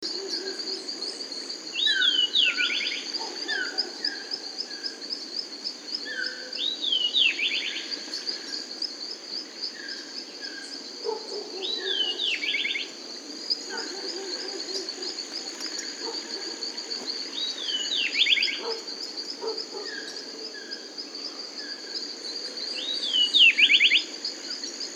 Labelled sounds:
Rufous-breasted Wren (Pheugopedius rutilus)
- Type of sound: song
- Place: Barinitas, Bolivar, Barinas, Venezuela
- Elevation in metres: 1400
- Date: 2009-02-19 10:30